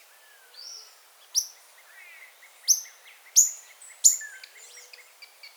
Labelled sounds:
Yellow-olive Flatbill (Tolmomyias sulphurescens)
- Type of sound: song
- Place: Mana Dulce, Cundinamarca, Colombia
- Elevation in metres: 380
- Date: 2020-03-04 07:00